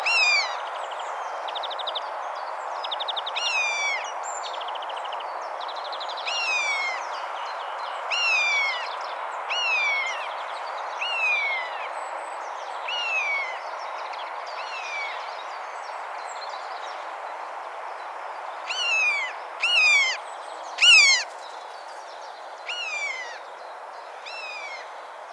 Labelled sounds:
Eurasian Jay (Garrulus glandarius)
- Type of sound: call, imitation
- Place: Alter Flugplatz in Frankfurt-Bonames (near Frankfurt am Main), Darmstadt, Hessen, Germany
- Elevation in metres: 100
- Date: 2021-03-26 10:30
- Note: mimicry of common buzzard Buteo buteo